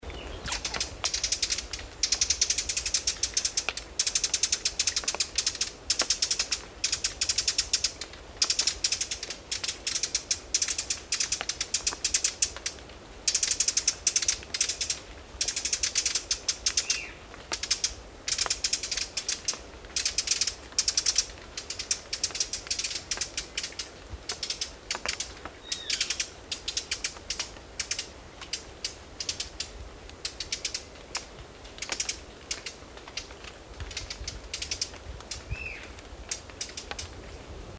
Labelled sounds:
Grey-breasted Wood Wren (Henicorhina leucophrys)
- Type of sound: alarm call
- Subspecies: leucophrys
- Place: Zamora-Chinchipe: Reserva Tapichalaca, near Q. Cristopher Parson, Ecuador
- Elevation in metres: 2100
- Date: 2004-02-04 06:35